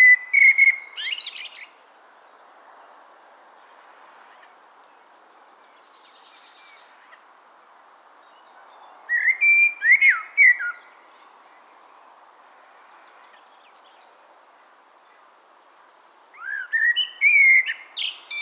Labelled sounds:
Common Blackbird (Turdus merula)
- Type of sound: song